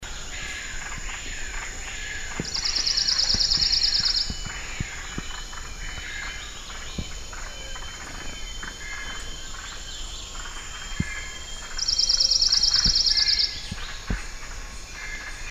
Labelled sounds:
Tooth-billed Wren (Odontorchilus cinereus)
- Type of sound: song
- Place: Itaituba, Para, Brazil
- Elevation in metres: 110
- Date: 2013-02-01 09:00